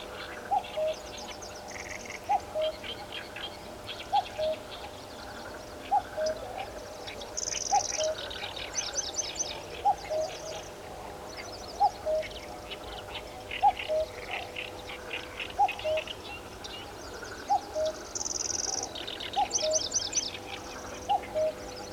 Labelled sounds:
Pallas's Grasshopper Warbler (Helopsaltes certhiola)
- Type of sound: song